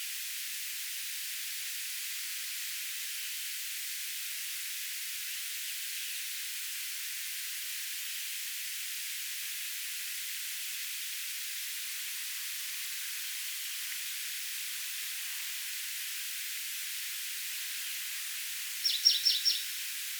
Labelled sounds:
Dusky Warbler (Phylloscopus fuscatus)
- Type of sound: song